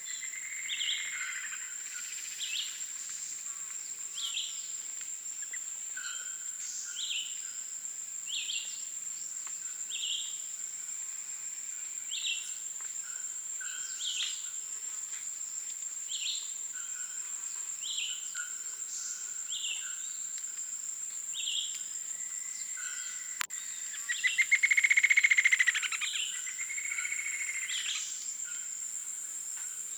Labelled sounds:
Bahia Antwren (Herpsilochmus pileatus)
- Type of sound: song